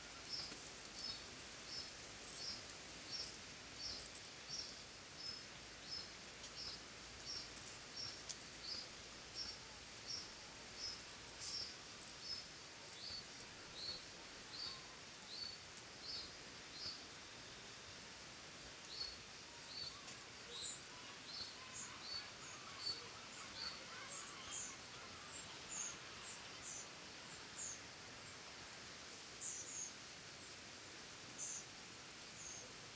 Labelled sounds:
Mediterranean Flycatcher (Muscicapa tyrrhenica)
- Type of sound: call